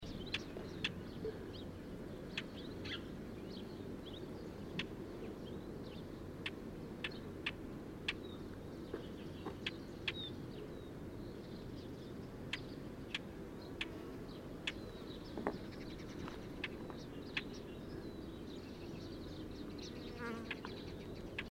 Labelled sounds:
Arabian Woodpecker (Dendrocoptes dorae)
- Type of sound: alarm call
- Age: adult
- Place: تنومة, Tanomah, Aseer Province, Saudi Arabia
- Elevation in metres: 2300
- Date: 2022-08-18 09:00